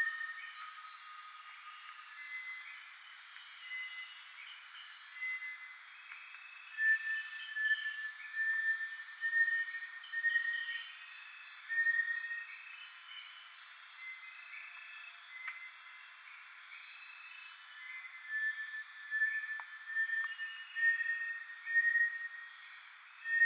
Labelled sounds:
Bartlett's Tinamou (Crypturellus bartletti)
- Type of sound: song